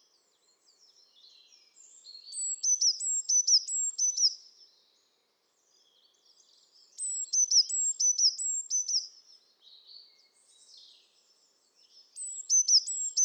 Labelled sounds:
Eurasian Blue Tit (Cyanistes caeruleus)
- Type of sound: song